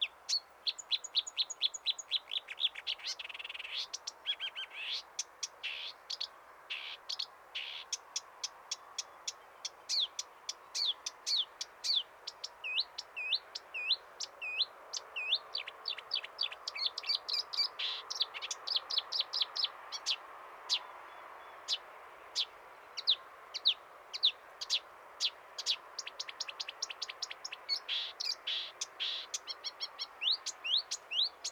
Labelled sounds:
Marsh Warbler (Acrocephalus palustris)
- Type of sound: song